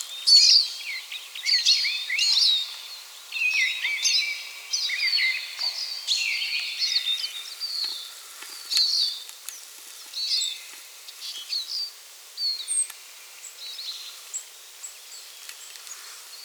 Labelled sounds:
Eurasian Siskin (Spinus spinus)
- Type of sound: flight call
- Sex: male
- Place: Włodawa, włodawski, lubelskie, Poland
- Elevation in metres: 170
- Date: 2019-03-19 09:00